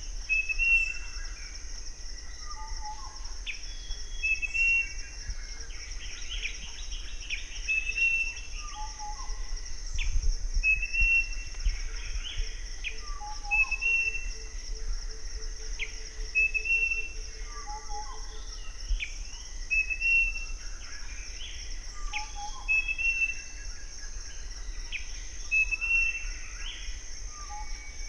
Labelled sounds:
Blackcap Illadopsis (Illadopsis cleaveri)